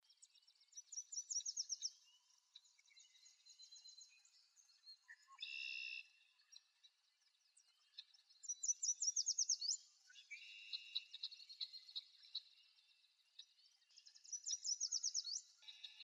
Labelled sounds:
American Yellow Warbler (Setophaga aestiva)
- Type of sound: song
- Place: Harmony (near Ashville), Chautauqua County, New York, United States
- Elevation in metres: 440
- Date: 2019-05-15 09:30
- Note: Intervals shortened, High Pass Filter used